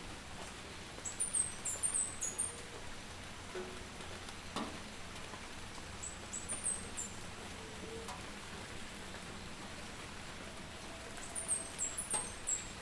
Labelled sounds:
Orange-billed Sparrow (Arremon aurantiirostris)
- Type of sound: song